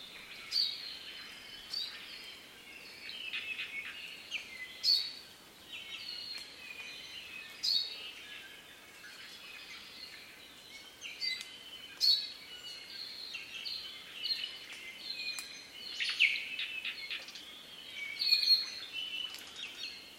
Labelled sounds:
Hawaii Creeper (Loxops mana)